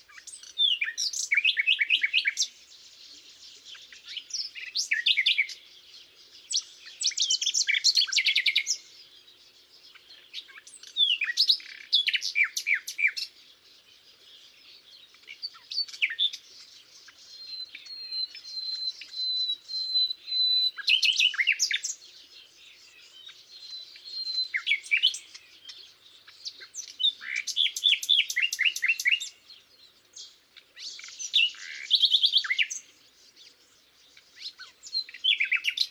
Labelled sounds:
Common Nightingale (Luscinia megarhynchos)
- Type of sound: song